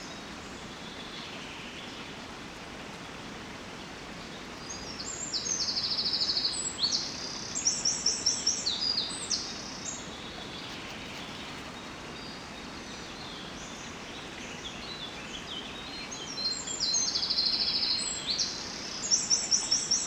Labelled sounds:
Eurasian Wren (Troglodytes troglodytes)
- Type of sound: song